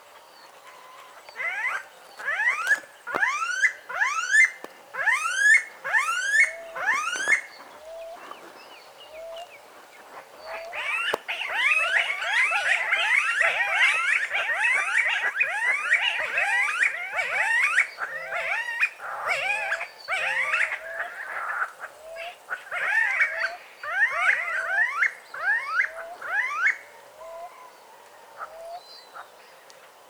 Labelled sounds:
Smooth-billed Ani (Crotophaga ani)
- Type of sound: call
- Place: Cabo Rojo, Llanos Costa, Cabo Rojo, Puerto Rico
- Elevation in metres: 10
- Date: 2012-10-01 06:30
- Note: The ahnee chorus is a string of vocalizations produced by groups before leaving their communal roost in the morning. The chorus typically begins with a repeated ahnee call from one individual and continues as the other group members join in with overlapping ahnees. The ahnee chorus may also contain grunt, whine and hoot calls. Ani groups often chorus several times before leaving the roost, and chorusing bouts can vary in duration and in the number of call types made, but we do not know whether differences in bout duration or structure are biologically meaningful. The average chorus duration measured in this study was 6.9 - 27 s. This call has also been referred to as the 'get up' call (Davis, 1940, Auk, 57). File description: Example of an ahnee chorus initiated with ahnee calls from a single individual, followed by multiple group members joining in with grunt, ahnee, and whine calls